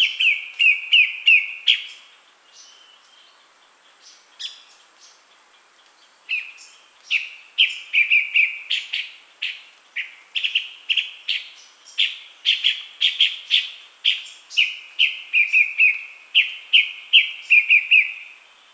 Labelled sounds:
Sharpe's Greenbul (Phyllastrephus alfredi)
- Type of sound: song